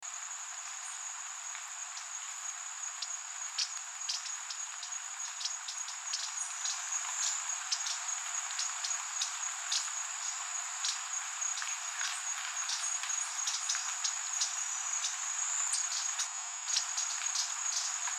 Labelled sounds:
Dusky-faced Tanager (Mitrospingus cassinii)
- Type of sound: call, song
- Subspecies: cassinii
- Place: Buenaventura, Valle del Cauca, Colombia
- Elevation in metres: 600
- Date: 2017-09-17 07:18
- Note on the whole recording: Flock of five 10m at eye level, mid-canopy of a tree downslope